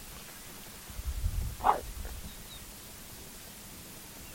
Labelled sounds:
Kori Bustard (Ardeotis kori)
- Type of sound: flight call
- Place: Aberdeen Plain, Western District, Eastern Cape, South Africa
- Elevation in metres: 500
- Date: 2016-06-07 10:30